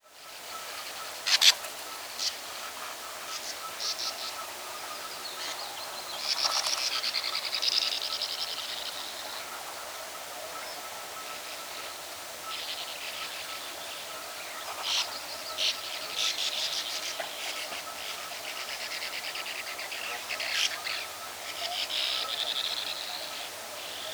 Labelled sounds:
Sand Martin (Riparia riparia)
- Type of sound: alarm call, call, flight call, song
- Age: adult
- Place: Sagelvvatn North, Balsfjord kommune, Troms Og Finnmark, Norway
- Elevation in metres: 90
- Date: 2023-06-11 15:30
- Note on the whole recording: Breeding colony and birds flying into nest cavities